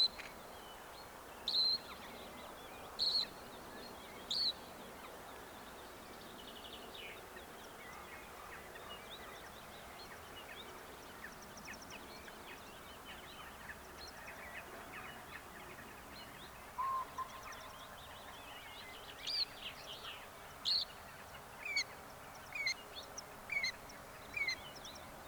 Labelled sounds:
Great Grey Shrike (Lanius excubitor)